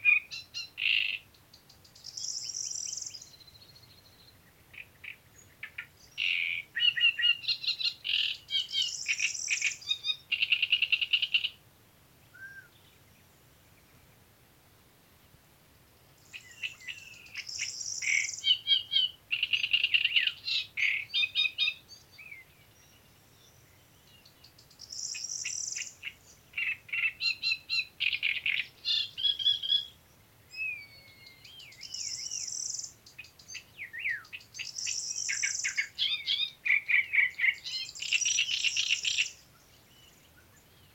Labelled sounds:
Great Reed Warbler (Acrocephalus arundinaceus)
- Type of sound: song